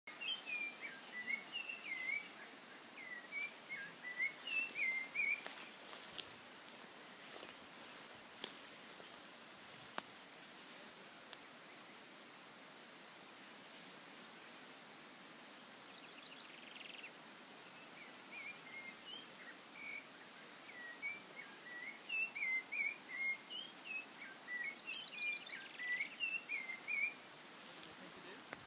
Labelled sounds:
Rufous-bellied Thrush (Turdus rufiventris)
- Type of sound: song
- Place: Refugio Los Volcanes, Santa Cruz, Bolivia
- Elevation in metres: 1100
- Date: 2015-11-18 18:00